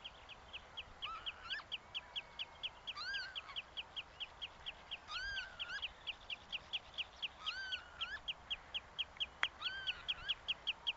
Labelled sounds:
Common Redshank (Tringa totanus)
- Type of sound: alarm call